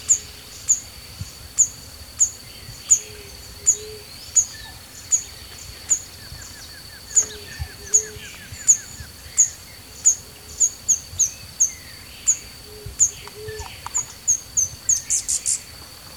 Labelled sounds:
White-bellied Hummingbird (Elliotomyia chionogaster)
- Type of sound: song